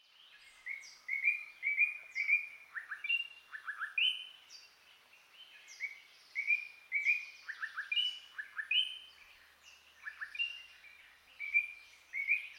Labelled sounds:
Rüppell's Robin-Chat (Cossypha semirufa)
- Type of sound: song
- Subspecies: intercedens
- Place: Maruri, Nairobi, Kenya
- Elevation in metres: 1600
- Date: 2015-12-08 18:00
- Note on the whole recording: Interesting cut as this bird is obviously imitating African Tree Frog and possibly another frog species (comment as per J. Bradley)